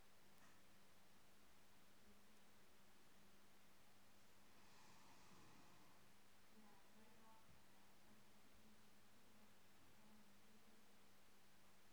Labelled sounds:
Prenj Meadow Bush-cricket (Metrioptera prenjica)
- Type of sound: calling song